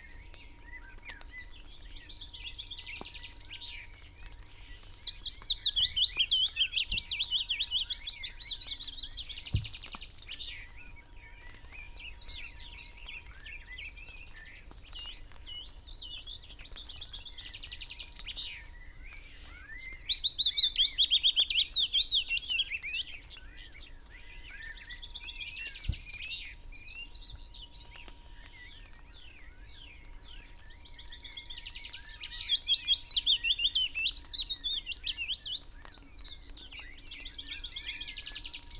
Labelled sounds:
Common Blackbird (Turdus merula)
- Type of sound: song